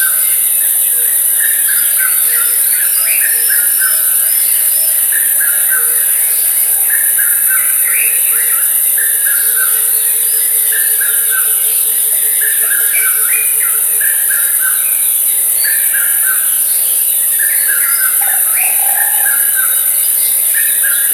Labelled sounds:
Red-chested Cuckoo (Cuculus solitarius)
- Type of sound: song